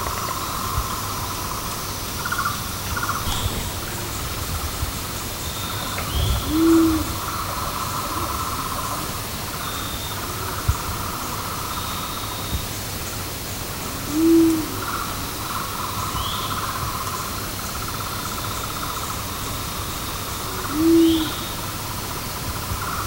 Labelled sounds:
Pink-headed Fruit Dove (Ptilinopus porphyreus)
- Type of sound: call